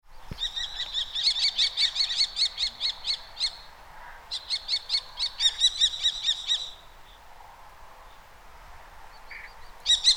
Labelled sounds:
Common Kestrel (Falco tinnunculus)
- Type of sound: alarm call
- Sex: female, male
- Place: Gmina Szreńsk, mławski, mazowieckie, Poland
- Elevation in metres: 110
- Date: 2019-05-10 19:00